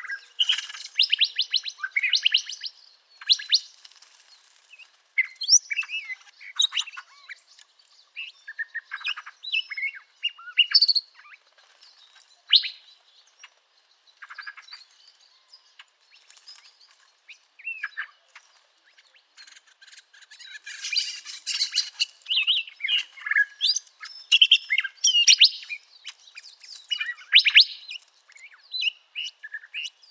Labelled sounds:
Curve-billed Thrasher (Toxostoma curvirostre)